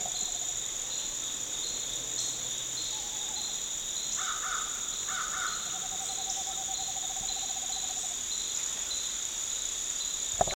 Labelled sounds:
Eastern Screech Owl (Megascops asio)
- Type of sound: song
- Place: Coon Creek, Tallapoosa County, Alabama, United States
- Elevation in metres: 120
- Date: 2016-09-04 06:00